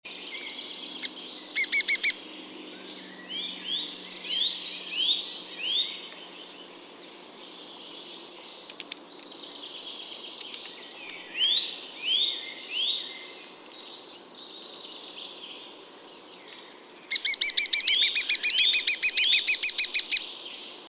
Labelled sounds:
Lesser Spotted Woodpecker (Dryobates minor)
- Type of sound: call
- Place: Cronebos, Hilversum, Netherlands
- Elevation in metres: 0
- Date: 2010-04-17 8:00
- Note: Call in breeding area, unknown sex